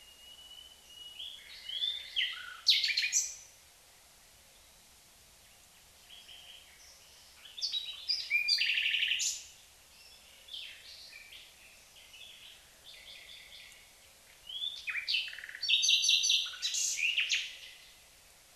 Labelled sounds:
Common Nightingale (Luscinia megarhynchos)
- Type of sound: song